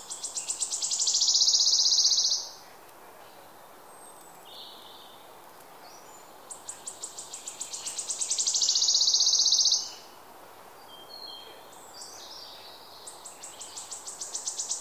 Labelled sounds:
Wood Warbler (Phylloscopus sibilatrix)
- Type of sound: song